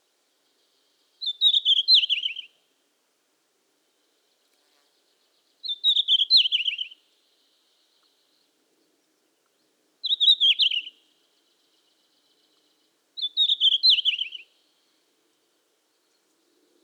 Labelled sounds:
Red-flanked Bluetail (Tarsiger cyanurus)
- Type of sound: song
- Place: Slyudyansky District, Irkutskaya oblast, Russian Federation
- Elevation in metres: 500
- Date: 2019-06-26 05:00